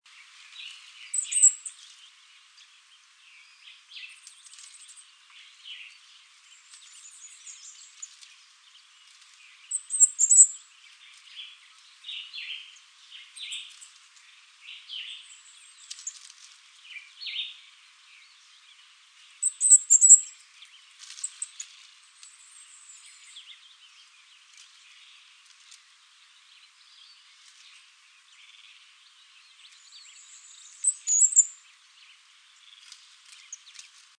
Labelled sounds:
Western Spindalis (Spindalis zena)
- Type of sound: call
- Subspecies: pretrei
- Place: Cayo Coco, Ciego de Avila, Cuba
- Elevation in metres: 5
- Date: 2011-04-10 08:00
- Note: contact calls while feeding